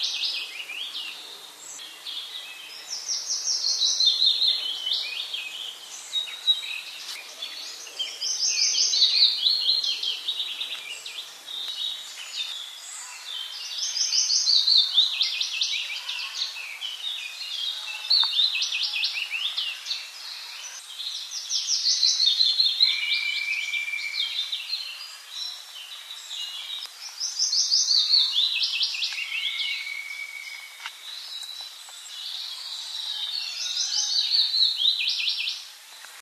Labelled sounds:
Willow Warbler (Phylloscopus trochilus)
- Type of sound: song